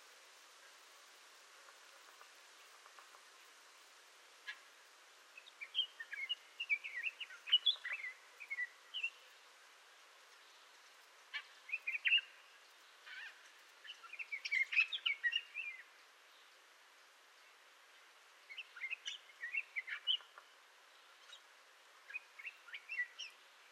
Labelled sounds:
Scott's Oriole (Icterus parisorum)
- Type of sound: subsong